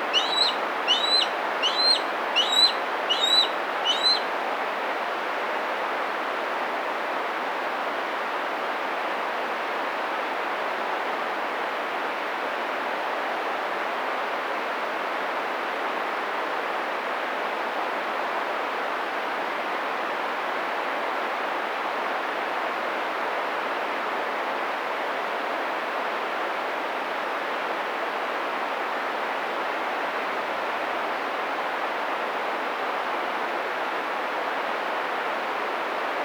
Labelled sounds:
Harris's Hawk (Parabuteo unicinctus)